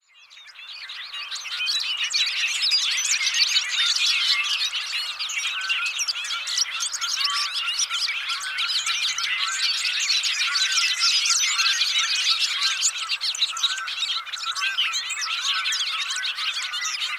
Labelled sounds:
Bobolink (Dolichonyx oryzivorus)
- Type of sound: song
- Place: Lower Moreland (near Huntingdon Valley), Montgomery, Pennsylvania, United States
- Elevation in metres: 40
- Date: 2014-05-06 06:00